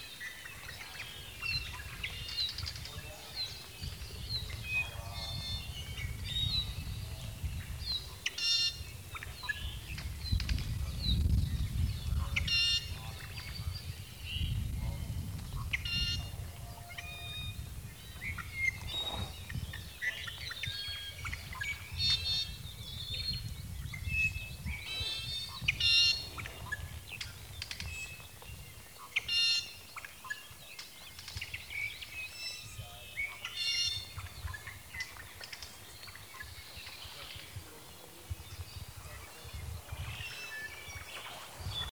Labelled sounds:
Iiwi (Drepanis coccinea)